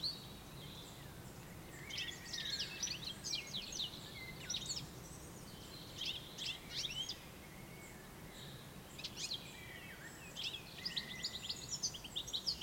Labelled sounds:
European Goldfinch (Carduelis carduelis)
- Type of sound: song